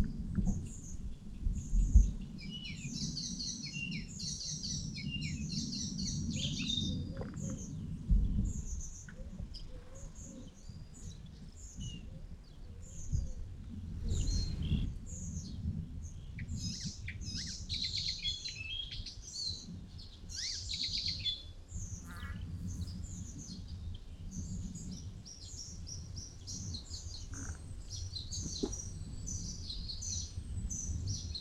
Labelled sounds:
Icterine Warbler (Hippolais icterina)
- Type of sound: song